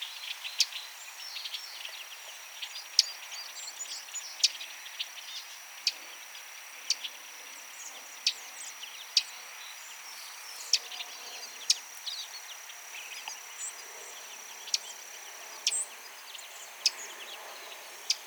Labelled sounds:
Lincoln's Sparrow (Melospiza lincolnii)